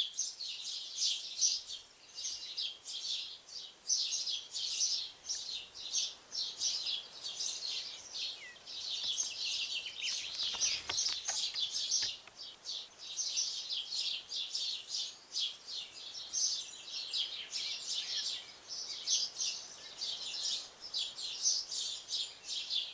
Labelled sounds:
House Sparrow (Passer domesticus)